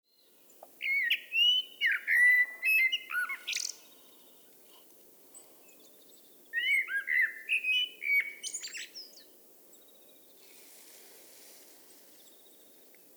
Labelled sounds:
Common Blackbird (Turdus merula)
- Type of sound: song
- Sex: male
- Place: Furnes, Hosbjor, county of Hedmark, Norway
- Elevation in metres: 420
- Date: 2013-04-09 08:30